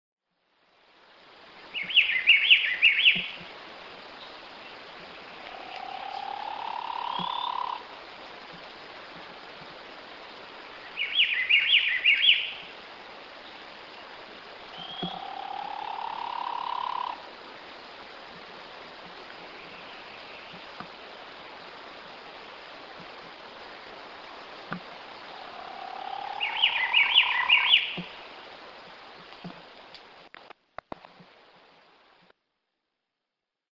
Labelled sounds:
White-breasted Tapaculo (Eleoscytalopus indigoticus)
- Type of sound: song
- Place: APA Capivari Monos, São Paulo, SP, Brazil
- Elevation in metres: 700
- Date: 2009-04-20 08:00